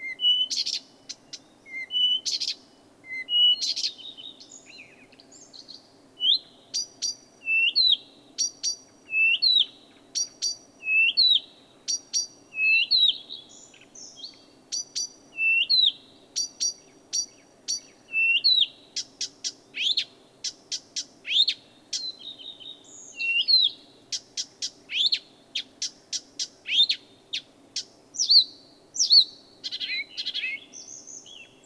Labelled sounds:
Blyth's Reed Warbler (Acrocephalus dumetorum)